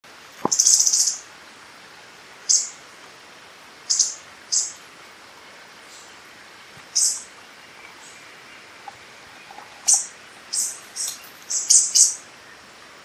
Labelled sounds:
Squamate Antbird (Myrmoderus squamosus)
- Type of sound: song
- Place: Florianópolis, Pousada sitio dos tucanos, Santa Catarina, Brazil
- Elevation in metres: 20
- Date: 2018-04-12 7:12